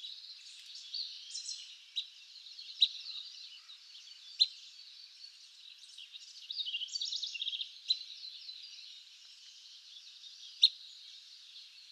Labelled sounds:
Hammond's Flycatcher (Empidonax hammondii)
- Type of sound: call